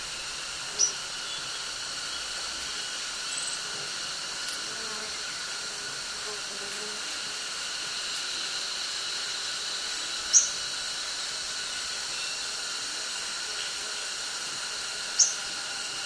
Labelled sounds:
Sulawesi Bush Warbler (Locustella castanea)
- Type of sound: call
- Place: Lore Lindu National Park, Sulawesi, Indonesia
- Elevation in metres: 1900
- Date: 2013-09-28 09:30